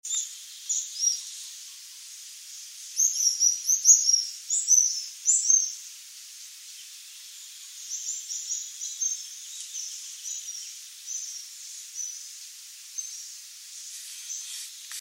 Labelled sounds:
Velvet Asity (Philepitta castanea)
- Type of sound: call
- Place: Ranomafana trail, Ranomafana NP, Fianarantsoa Prov., Madagascar
- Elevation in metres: 1100
- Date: 2010-11-13 06:12